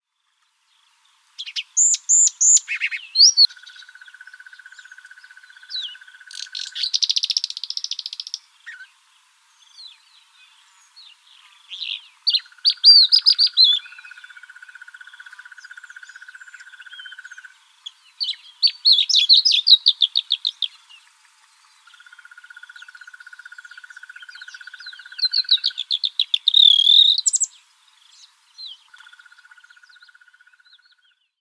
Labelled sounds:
Sabota Lark (Calendulauda sabota)
- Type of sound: song
- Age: adult
- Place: City of Matlosana (near Klerksdorp), Southern DC, North West, South Africa
- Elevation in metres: 1400
- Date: 2021-01-16 07:00
- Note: Calling from highest branch on thorn tree